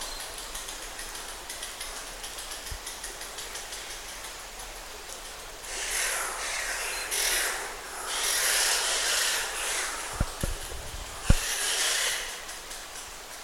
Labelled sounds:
Oilbird (Steatornis caripensis)